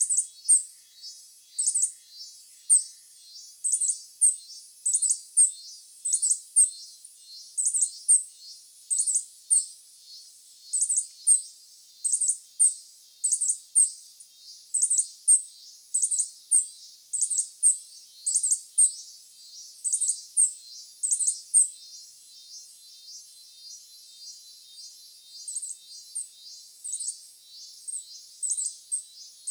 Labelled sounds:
Great-billed Hermit (Phaethornis malaris)
- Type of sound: song